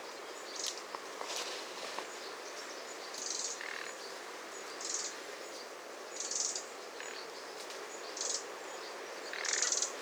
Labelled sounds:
Common Nightingale (Luscinia megarhynchos)
- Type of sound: call